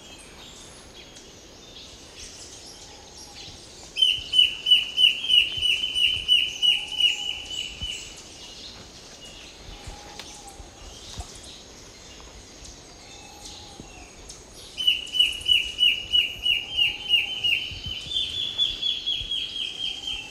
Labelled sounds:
Zeledon's Antbird (Percnostola zeledoni)